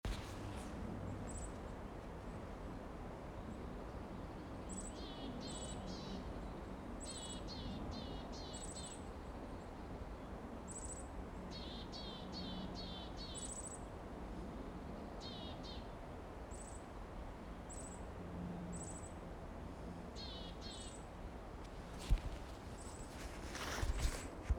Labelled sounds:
Willow Tit (Poecile montanus)
- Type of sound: call
- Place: Görvälns naturreservat, Järfälla Municipality, Stockholms län, Sweden
- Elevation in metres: 40
- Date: 2020-02-10 08:30